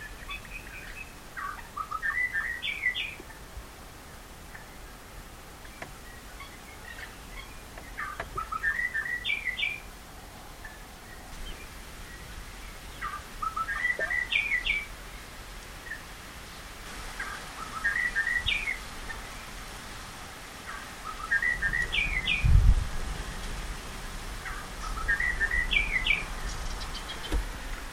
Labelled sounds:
Lesser Swamp Warbler (Acrocephalus gracilirostris)
- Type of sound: song